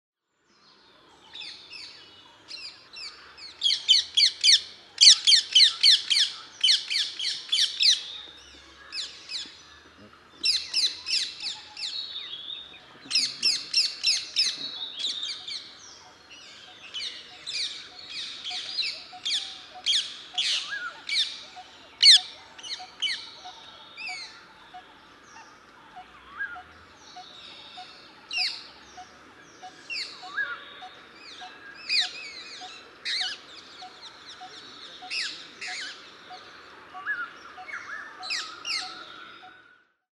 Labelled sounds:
Rose-ringed Parakeet (Psittacula krameri)
- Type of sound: call
- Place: Surrey Birds Sanctuary, Sri Lanka
- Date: 2016-03-25 7:30